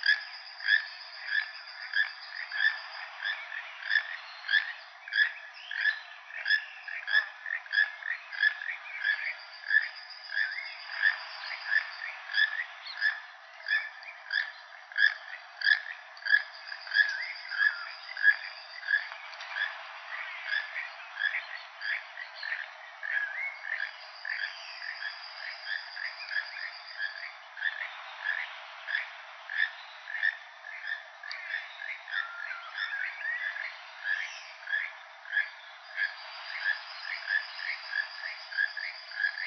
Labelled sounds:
Keel-billed Toucan (Ramphastos sulfuratus)
- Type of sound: call